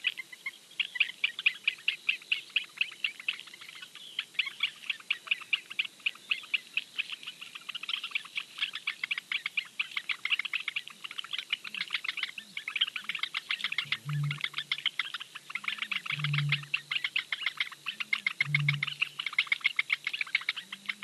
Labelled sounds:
Eurasian Bittern (Botaurus stellaris)